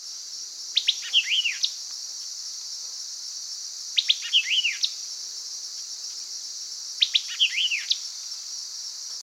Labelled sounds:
White-eyed Vireo (Vireo griseus)
- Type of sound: song
- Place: North Middleton Township (near Carlisle), Cumberland County, Pennsylvania, United States
- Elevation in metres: 160
- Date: 2017-09-16 08:45
- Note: Multiple White-eyed Vireos at the site were still singing, unlike most other passerines detected during the morning